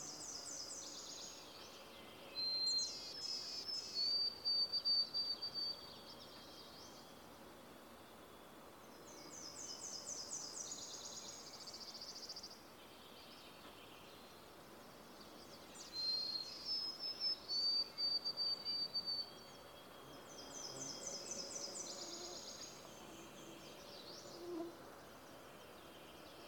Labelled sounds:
White-throated Sparrow (Zonotrichia albicollis)